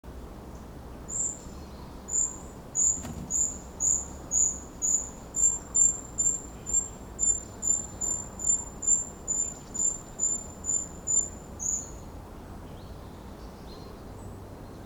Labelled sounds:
Eurasian Treecreeper (Certhia familiaris)
- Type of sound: call
- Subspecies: familiaris
- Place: Cheboksary, gorod Cheboksary, Chuvash Republic, Russian Federation
- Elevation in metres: 160
- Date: 2019-09-01 16:30